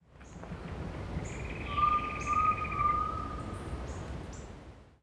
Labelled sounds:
Undulated Tinamou (Crypturellus undulatus)
- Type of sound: song
- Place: Jardin Botanico Santa Cruz, Bolivia
- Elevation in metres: 400
- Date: 2015-09-12 12:30